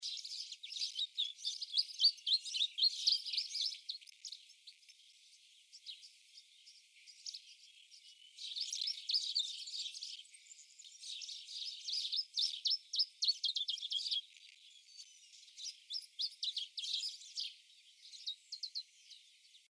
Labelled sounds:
Iberian Chiffchaff (Phylloscopus ibericus)
- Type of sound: song
- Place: Puebla de Alcocer, Spain
- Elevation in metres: 656
- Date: 2012-04-27 08:00